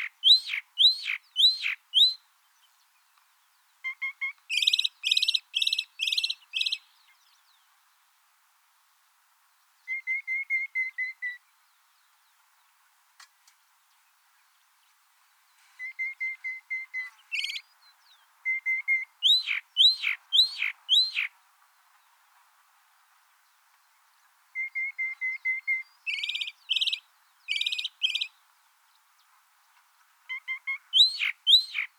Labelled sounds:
Patagonian Mockingbird (Mimus patagonicus)
- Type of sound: song